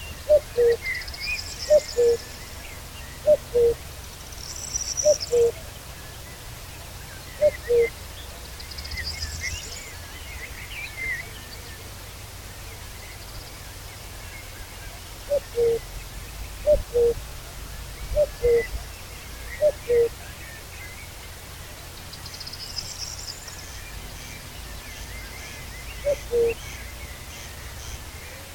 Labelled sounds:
Common Cuckoo (Cuculus canorus)
- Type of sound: song